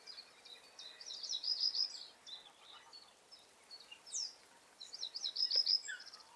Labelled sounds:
Common Reed Bunting (Emberiza schoeniclus)
- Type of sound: song
- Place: Viconia Kleiputten (near Diksmuide), West Flanders, Flanders, Belgium
- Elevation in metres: 0
- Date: 2023-03-19 09:00